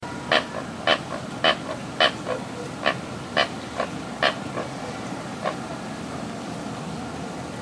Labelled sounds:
American Coot (Fulica americana)
- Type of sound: call
- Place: Laguna de Zacapu, Michoacán, Mexico
- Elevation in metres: 2000
- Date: 2013-05-22 11:44